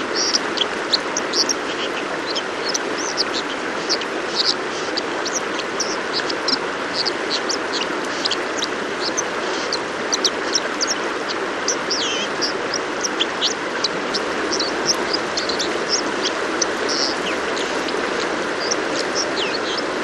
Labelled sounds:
White-throated Dipper (Cinclus cinclus)